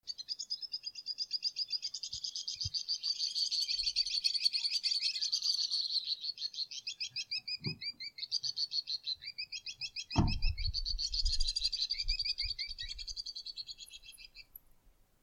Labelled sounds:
White-throated Swift (Aeronautes saxatalis)
- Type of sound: flight call
- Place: Hidden Valley Campground, Joshua Tree National Park, California, United States
- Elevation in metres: 1300
- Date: 2017-04-30 07:00
- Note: multiple birds